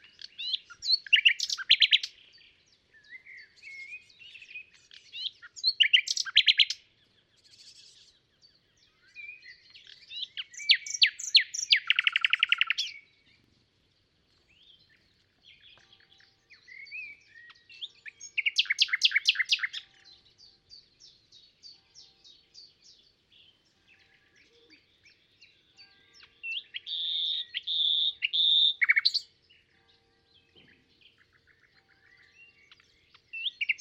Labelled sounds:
Common Nightingale (Luscinia megarhynchos)
- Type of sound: song